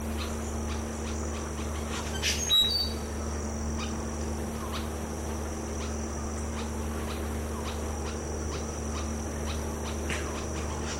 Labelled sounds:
White-bellied Thicket Fantail (Rhipidura leucothorax)
- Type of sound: song
- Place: Tangguh, West Papua, Indonesia
- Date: 2002-03-27 10:35